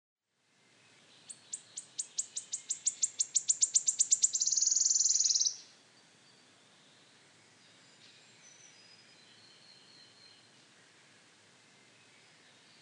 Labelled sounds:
Wood Warbler (Phylloscopus sibilatrix)
- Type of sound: song
- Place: Staddskogen, Uppsala, Uppland, Sweden
- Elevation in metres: 60
- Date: 2013-05-20 11:20